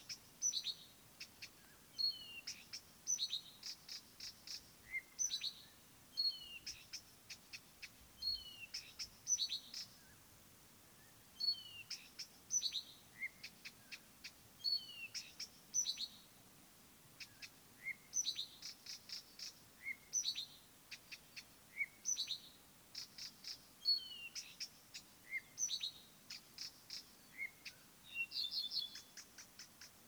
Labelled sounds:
Blyth's Reed Warbler (Acrocephalus dumetorum)
- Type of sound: song